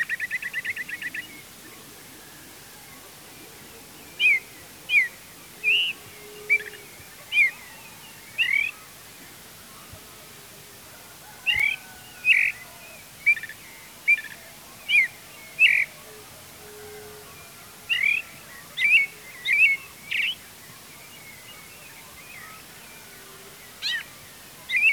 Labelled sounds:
Creamy-bellied Thrush (Turdus amaurochalinus)
- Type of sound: song